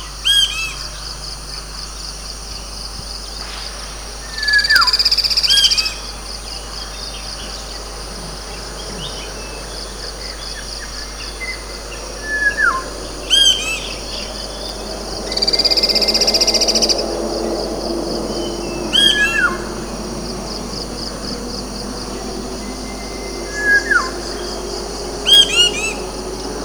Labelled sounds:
Buff-rumped Woodpecker (Meiglyptes tristis)
- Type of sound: song